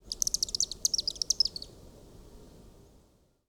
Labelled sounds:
Chimney Swift (Chaetura pelagica)
- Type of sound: call, song
- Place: Toronto, Toronto Division, Ontario, Canada
- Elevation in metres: 120
- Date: 2020-05-17 07:00